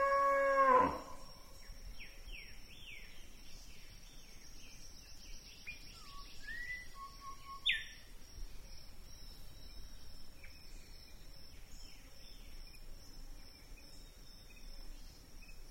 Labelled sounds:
Antioquia Wren (Thryophilus sernai)
- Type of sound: song